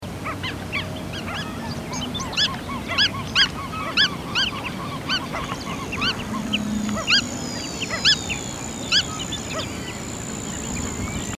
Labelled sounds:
Hudsonian Godwit (Limosa haemastica)
- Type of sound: flight call
- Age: adult
- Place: Trilha do Talha-Mar, PARNA Lagoa do Peixe, Tavares, Rio Grande do Sul, Brazil
- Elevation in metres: 0
- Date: 2019-11-21 07:00